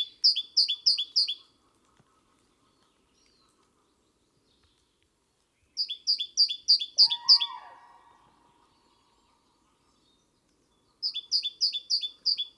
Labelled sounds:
Great Tit (Parus major)
- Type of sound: song